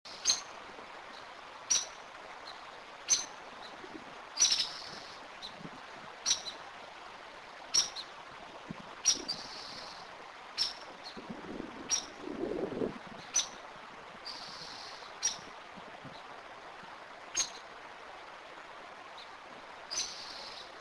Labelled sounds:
Hairy Woodpecker (Leuconotopicus villosus)
- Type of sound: call
- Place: Putah Creek Cyn, Yolo County, CA, United States
- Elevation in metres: 70
- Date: 2011-05-13 16:00
- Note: alarmed at nest